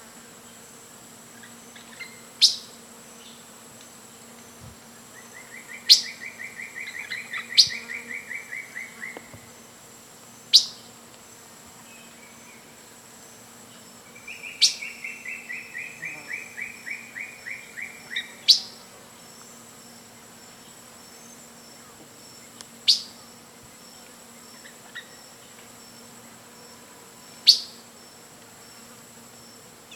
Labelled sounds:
Amazonian Grosbeak (Cyanoloxia rothschildii)
- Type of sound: call